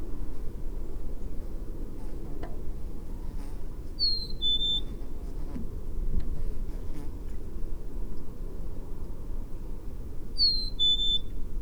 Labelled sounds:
Black-capped Chickadee (Poecile atricapillus)